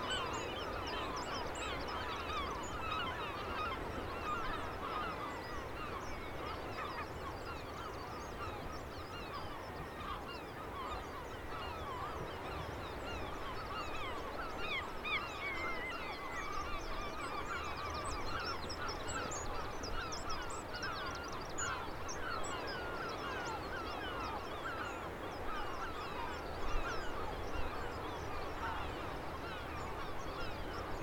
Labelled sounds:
European Herring Gull (Larus argentatus)